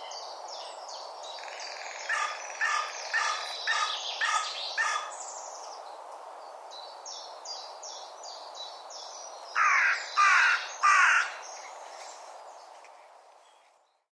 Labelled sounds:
Carrion Crow (Corvus corone)